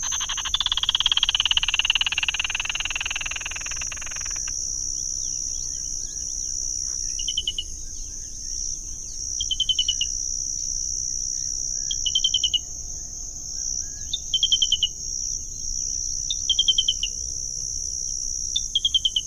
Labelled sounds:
Grey-breasted Crake (Laterallus exilis)
- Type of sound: call, song
- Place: Minatitlán, Minatitlán, Veracruz, Mexico
- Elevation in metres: 0
- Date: 2015-07-02 08:00